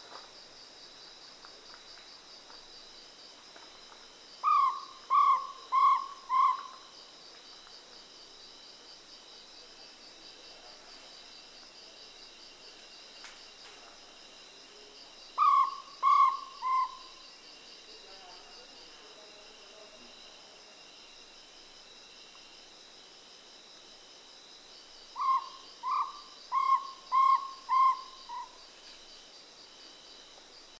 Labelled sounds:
Jungle Owlet (Glaucidium radiatum)
- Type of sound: song